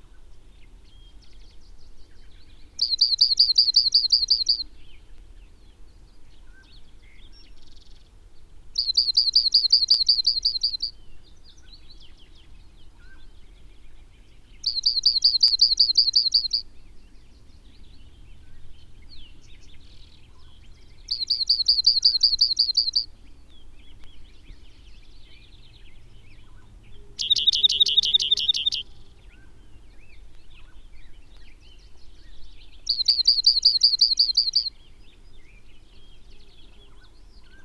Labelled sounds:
Rock Wren (Salpinctes obsoletus)
- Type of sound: song